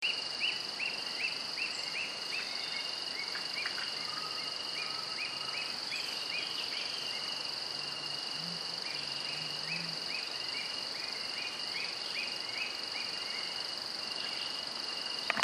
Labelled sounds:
Rufous-capped Nunlet (Nonnula ruficapilla)
- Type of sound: call, song
- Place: Porto Estrela, Mato Grosso, Brazil
- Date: 2016-11-21 08:00